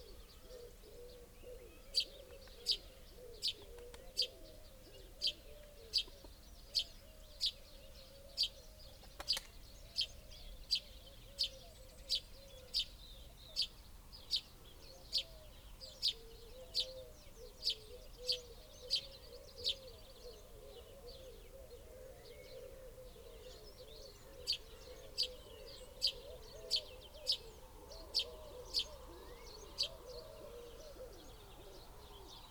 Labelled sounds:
Eurasian Tree Sparrow (Passer montanus)
- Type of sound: call